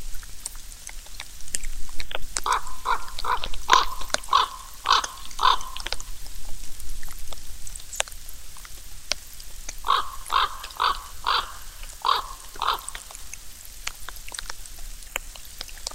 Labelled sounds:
Northern Raven (Corvus corax)
- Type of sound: call